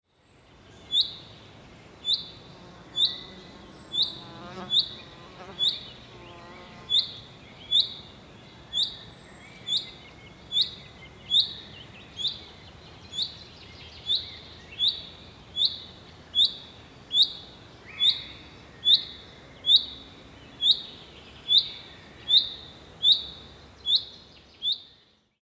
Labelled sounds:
Common Chaffinch (Fringilla coelebs)
- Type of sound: alarm call
- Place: Naturpark Stromberg-Heuchelberg, Baden-Württemberg, Germany
- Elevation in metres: 400
- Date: 2015-05-29
- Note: Same bird as XC247762. Chaffinch in treetop, right after Eurasian Jay has moved on. Still a bit excited. Late afternoon in mixed forest